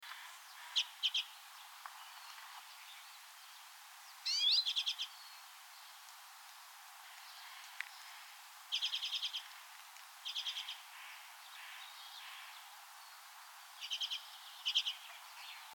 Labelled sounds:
Common Redpoll (Acanthis flammea)
- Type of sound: flight call
- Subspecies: flammea
- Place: Shukrino RC, Khanty-Mansiyskiy Autonomous Okrug, Russia, Russian Federation
- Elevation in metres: 100
- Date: 2009-06-19 06:27